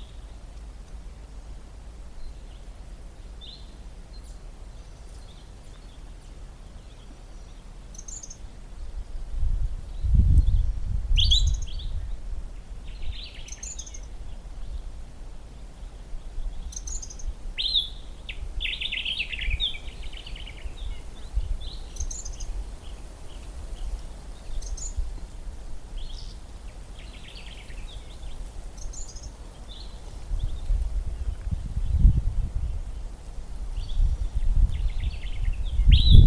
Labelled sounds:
Sombre Greenbul (Andropadus importunus)
- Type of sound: song